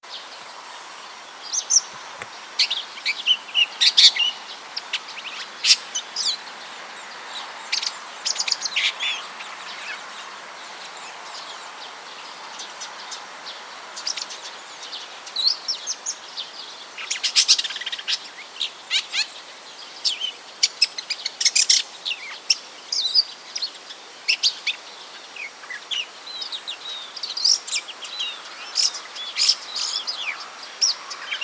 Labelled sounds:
Burmese Shrike (Lanius collurioides)
- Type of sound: song, subsong
- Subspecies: collurioides
- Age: adult
- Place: 武宣北部新江, Laibin, Guangxi, China
- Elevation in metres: 60
- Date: 2022-08-07 11:18
- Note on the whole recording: zoom F1+sgh6 recorded song of the same male bird as in XC742427